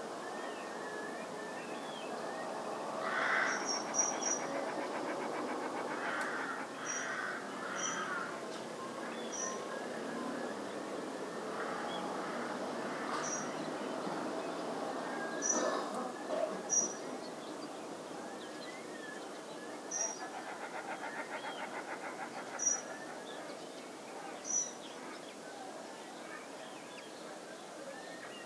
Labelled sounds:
Dunnock (Prunella modularis)